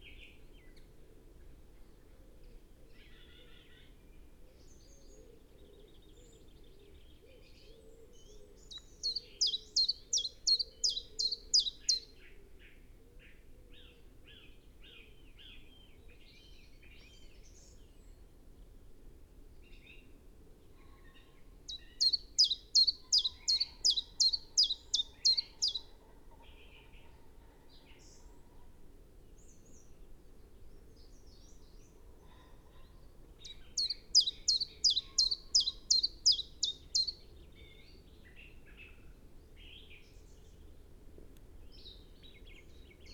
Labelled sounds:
Common Chiffchaff (Phylloscopus collybita)
- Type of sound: song